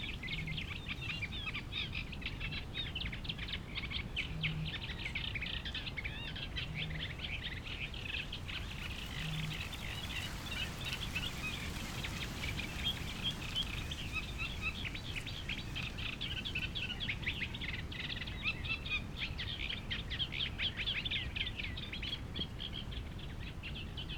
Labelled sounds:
Eurasian Reed Warbler (Acrocephalus scirpaceus)
- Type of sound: song